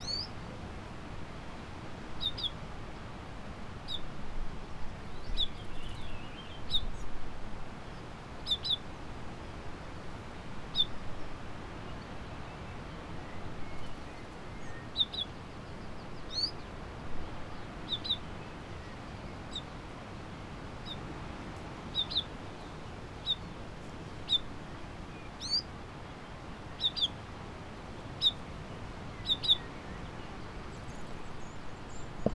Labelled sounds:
Common Chaffinch (Fringilla coelebs)
- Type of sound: call
- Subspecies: moreletti
- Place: Parque de Campismo de Alagoa, Santa Cruz das Flores, Azores, Portugal
- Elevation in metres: 50
- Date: 2023-05-20 15:12